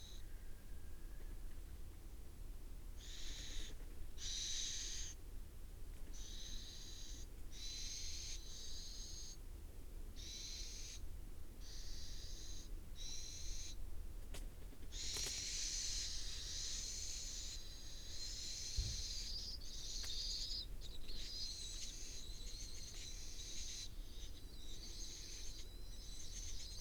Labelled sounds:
Little Owl (Athene noctua)
- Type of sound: call